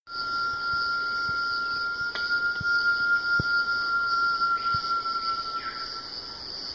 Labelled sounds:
Brazilian Tinamou (Crypturellus strigulosus)
- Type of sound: song
- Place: Cristalino Jungle Lodge, MT, Brazil
- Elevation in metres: 260
- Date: 2017-09-06 17:00
- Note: Low pass used to filter out some insect sounds. Recorded on Tower II loop trail